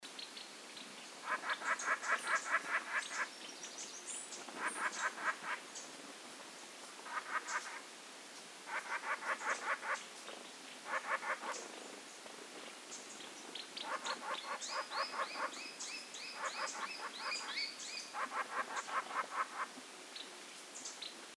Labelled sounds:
Yellow-billed Cacique (Amblycercus holosericeus)
- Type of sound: call
- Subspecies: australis
- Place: Manaure, Cesar, Colombia
- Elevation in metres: 2700
- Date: 2022-11-11 07:00